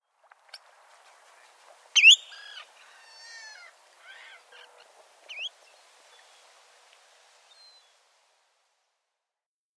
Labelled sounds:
Spotted Redshank (Tringa erythropus)
- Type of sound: flight call
- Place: Chablais de Cudrefin, VD, Switzerland
- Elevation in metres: 420
- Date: 2017-08-20 07:00